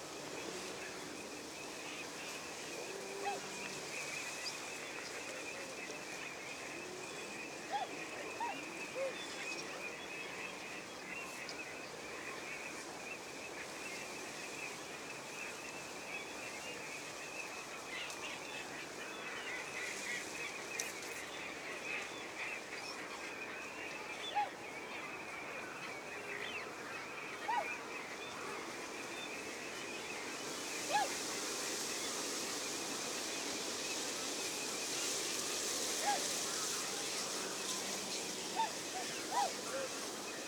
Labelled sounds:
Tundra Swan (Cygnus columbianus)
- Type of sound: call